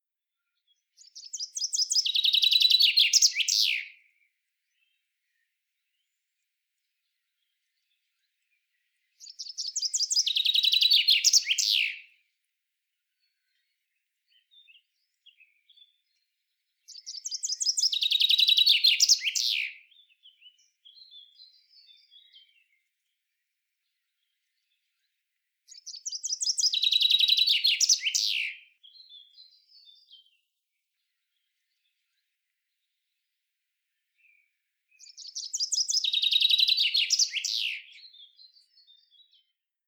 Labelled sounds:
Common Chaffinch (Fringilla coelebs)
- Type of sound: song
- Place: Essen-Werden, Ruhrgebiet, Nordrhein-Westfalen, Germany
- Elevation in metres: 90
- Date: 2016-06-01 15:43